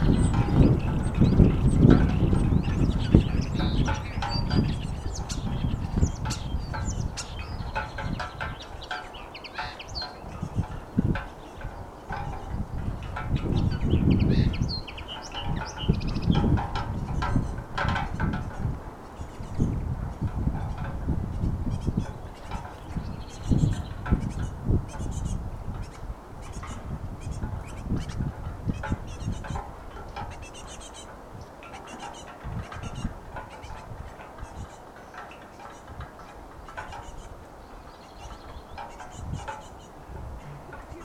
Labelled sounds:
Common Linnet (Linaria cannabina)
- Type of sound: song